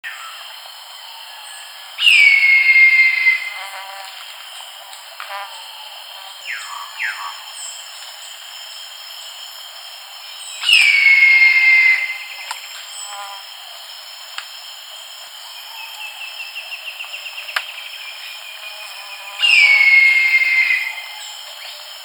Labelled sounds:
Slate-colored Hawk (Buteogallus schistaceus)
- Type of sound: call
- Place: Bagre, State of Pará, Brazil
- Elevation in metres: 20
- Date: 2015-06-29 07:30
- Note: Canopy, edge of varzea forest. Intervals between notes reduced, record filtered